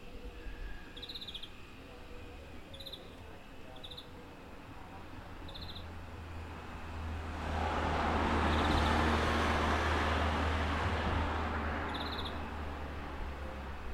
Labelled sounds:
European Greenfinch (Chloris chloris)
- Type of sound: call